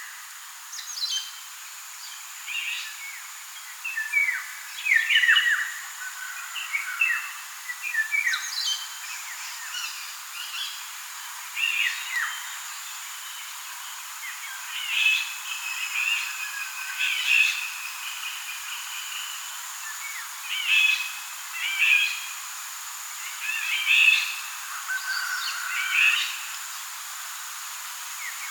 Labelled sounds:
Eurasian Golden Oriole (Oriolus oriolus)